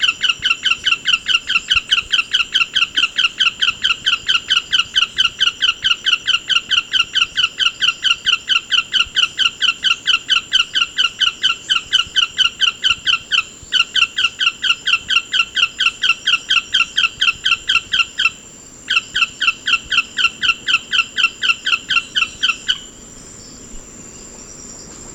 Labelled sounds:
El Oro Tapaculo (Scytalopus robbinsi)
- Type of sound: song